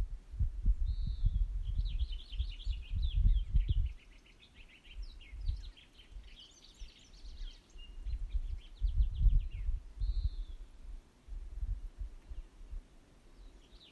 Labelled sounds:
Purple Finch (Haemorhous purpureus)
- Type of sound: song